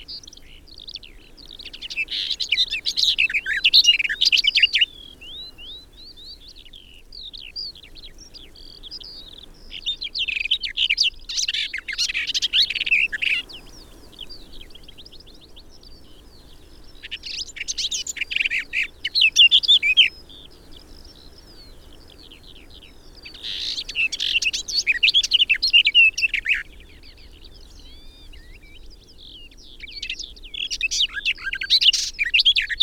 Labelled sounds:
Garden Warbler (Sylvia borin)
- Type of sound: song